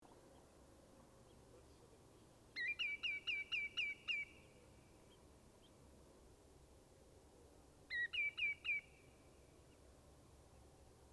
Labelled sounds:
Common Greenshank (Tringa nebularia)
- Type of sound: call, song
- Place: Hjellum, Stange, Norway
- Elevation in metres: 160
- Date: 2012-07-06
- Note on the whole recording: Night song